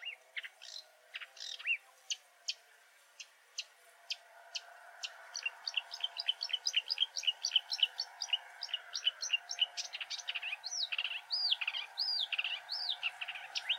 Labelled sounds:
Marsh Warbler (Acrocephalus palustris)
- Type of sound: song